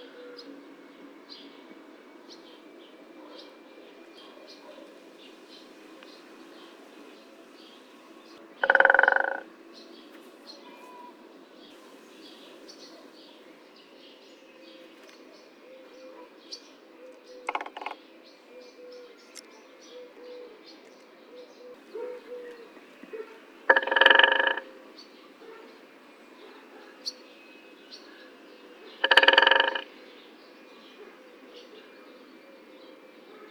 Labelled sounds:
Syrian Woodpecker (Dendrocopos syriacus)